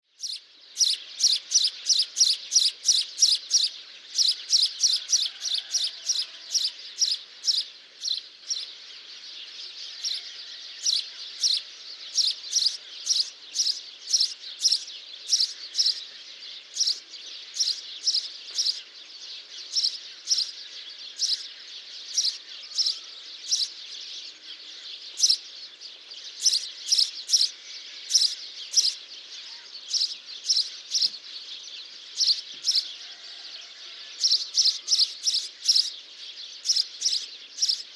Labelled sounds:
House Sparrow (Passer domesticus)
- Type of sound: song
- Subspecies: hyrcanus
- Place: Khar Turan National Park (near Biyārjomand), Shahrud, Semnan, Iran
- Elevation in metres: 1100
- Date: 2017-04-18 05:57